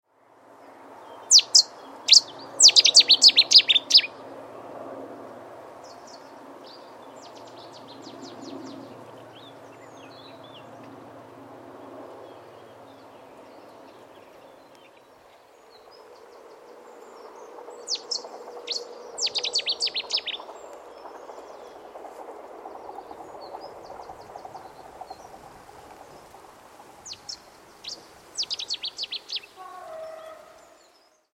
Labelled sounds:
Cetti's Warbler (Cettia cetti)
- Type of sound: song
- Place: Solaíño, Imo, Dodro, A Coruña, Galicia, Spain
- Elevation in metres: 0
- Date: 2021-04-16 13:30
- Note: Several males singing. HPF 400